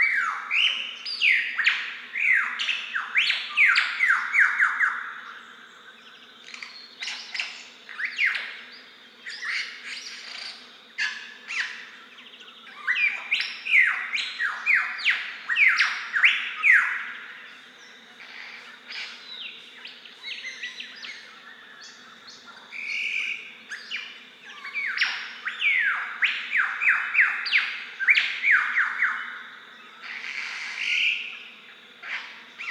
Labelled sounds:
Superb Lyrebird (Menura novaehollandiae)
- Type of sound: song